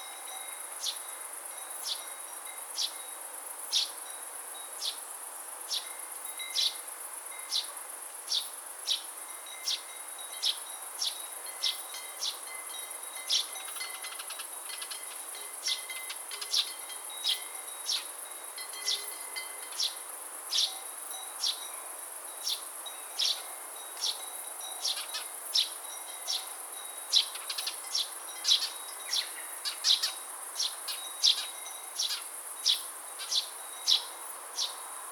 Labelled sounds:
Eurasian Tree Sparrow (Passer montanus)